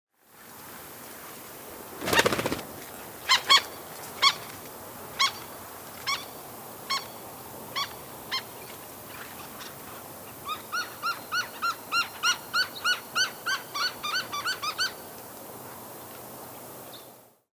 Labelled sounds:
Gila Woodpecker (Melanerpes uropygialis)
- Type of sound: call, flight call
- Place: Saguaro National Park (near Tucson), Pima County, Arizona, United States
- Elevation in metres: 850
- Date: 2016-12-25 07:59